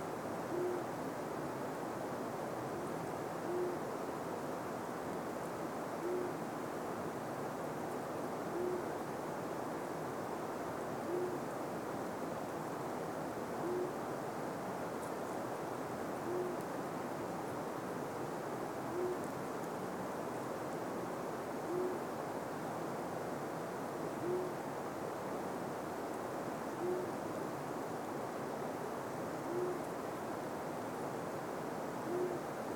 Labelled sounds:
Long-eared Owl (Asio otus)
- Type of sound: song